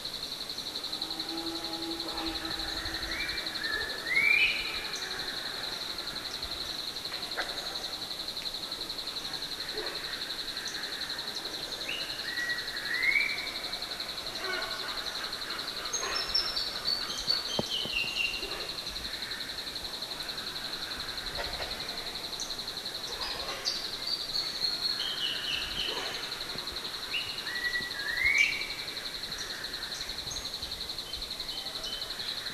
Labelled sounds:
Tanzanian Illadopsis (Illadopsis distans)